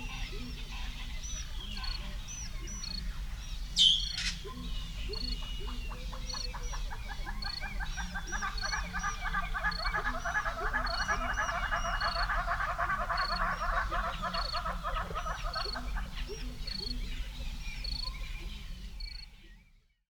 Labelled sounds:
Southern Red-billed Hornbill (Tockus rufirostris)